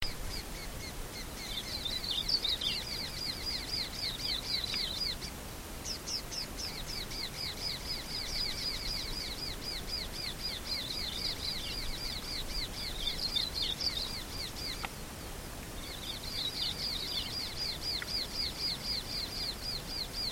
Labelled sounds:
Rufous-eared Warbler (Malcorus pectoralis)
- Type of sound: aggressive interaction between three birds
- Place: Ubuntu Local Municipality (near Richmond - NC), Bo-Karoo, Northern Cape, South Africa
- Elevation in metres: 1400
- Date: 2021-03-21 10:00
- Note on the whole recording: Aggressive interaction between three birds